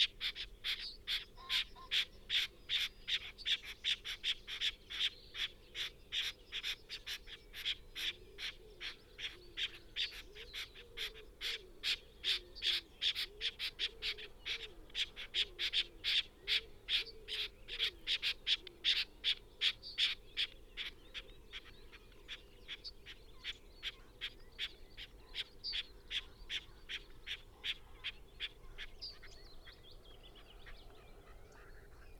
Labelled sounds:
Red-legged Partridge (Alectoris rufa)
- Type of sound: call